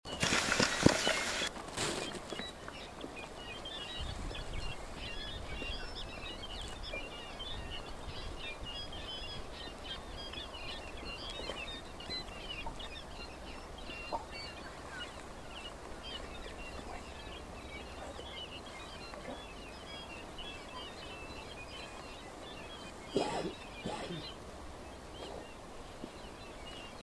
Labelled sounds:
Blue-collared Parrot (Geoffroyus simplex)
- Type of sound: flight call
- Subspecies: buergersi
- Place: Ambua Lodge, Southern Highlands, Papua New Guinea
- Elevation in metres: 2100
- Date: 2014-04-24 07:00